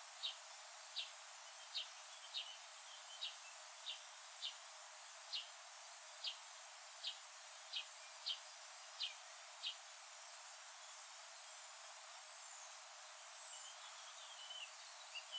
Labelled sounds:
Eurasian Tree Sparrow (Passer montanus)